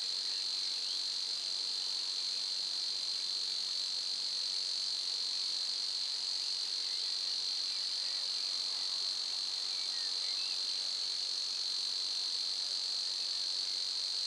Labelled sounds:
Savi's Warbler (Locustella luscinioides)